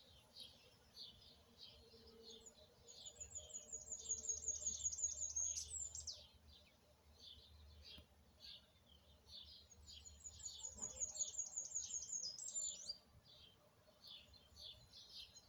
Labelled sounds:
Goldcrest (Regulus regulus)
- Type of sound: song